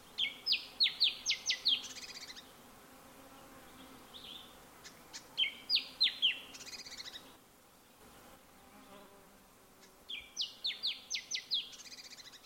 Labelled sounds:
Grey Sunbird (Cyanomitra veroxii)
- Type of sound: call